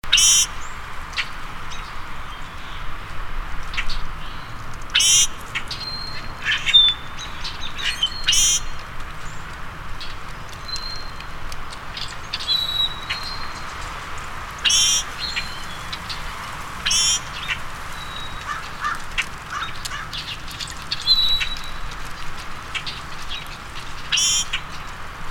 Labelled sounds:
Brewer's Blackbird (Euphagus cyanocephalus)